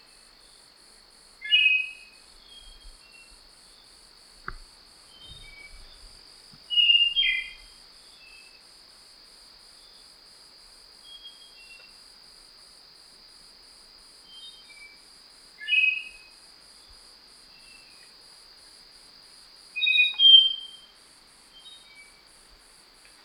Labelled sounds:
Speckled Nightingale-Thrush (Catharus maculatus)
- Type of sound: song